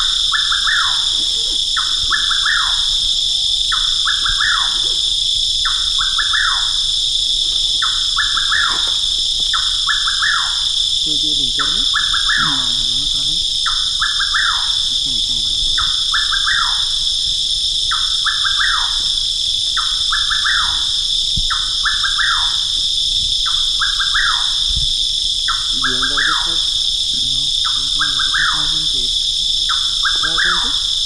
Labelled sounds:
Rufous Nightjar (Antrostomus rufus)
- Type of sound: song